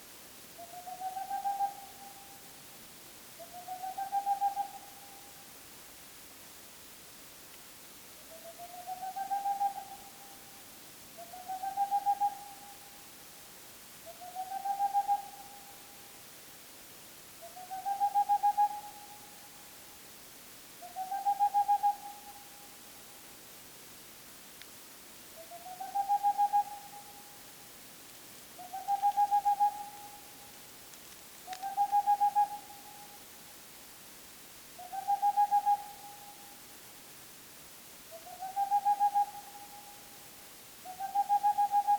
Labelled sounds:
Boreal Owl (Aegolius funereus)
- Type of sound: song
- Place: Grande-Rivière Château, Jura, Bourgogne-Franche-Comté, France
- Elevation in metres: 1100
- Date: 2021-03-30 21:00